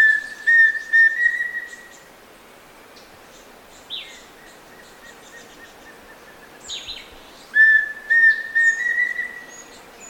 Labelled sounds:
Pheasant Cuckoo (Dromococcyx phasianellus)
- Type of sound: song